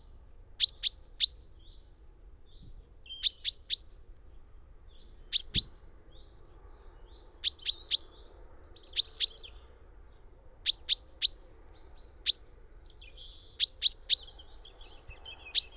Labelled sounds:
Common Chaffinch (Fringilla coelebs)
- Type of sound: call